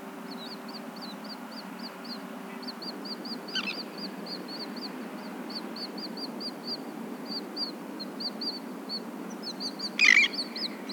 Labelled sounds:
Elegant Tern (Thalasseus elegans)
- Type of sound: call